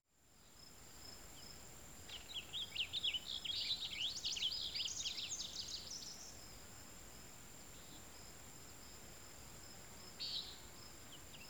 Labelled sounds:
Blue Grosbeak (Passerina caerulea)
- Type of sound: song
- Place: Carrizo Canyon, Baca County, Colorado, United States
- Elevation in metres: 1500
- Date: 2016-06-09 19:46
- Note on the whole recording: Sitting in a cottonwood tree in the riparian area at the top of the canyon. The bunting is the higher of the two warbles and the Blue Grosbeak is lower. It was almost like they were dueting as they did this for over 10 minutes